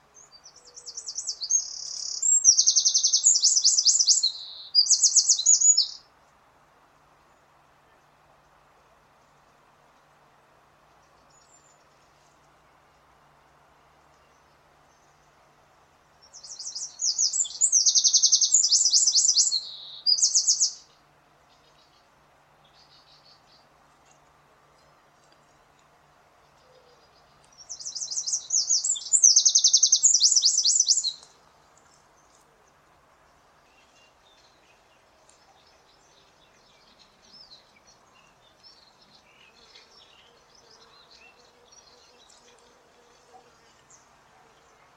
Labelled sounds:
Eurasian Wren (Troglodytes troglodytes)
- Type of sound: song
- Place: Sítio de Cabanas, São Vicente, Braga, Braga, Portugal
- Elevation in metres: 150
- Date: 2024-04-22 11:37